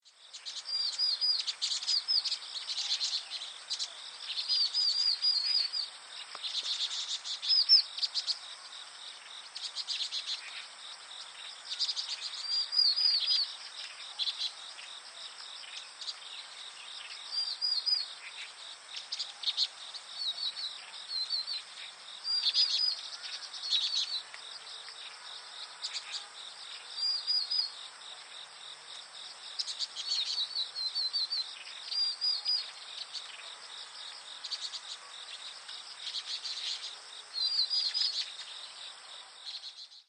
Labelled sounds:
Vinous-throated Parrotbill (Sinosuthora webbiana)
- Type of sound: song
- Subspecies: webbiana
- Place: Yancheng Shi, Jiangsu Sheng, China
- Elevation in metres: 0
- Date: 2019-09-29 08:00